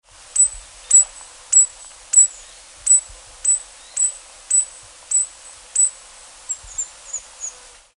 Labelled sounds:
White-bellied Hummingbird (Elliotomyia chionogaster)
- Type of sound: song
- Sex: female, male
- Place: Jujuy: PN Calilegua: Aguas Negras, Argentina
- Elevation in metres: 650
- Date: 1983-09-06 10:00
- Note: Songs of one territorial male, at times fighting against a second intruding individual. Near flowering palan-palan (Nicotiana glauca). From Bird Sounds of Southern South America by Lopez-Lanus (2008)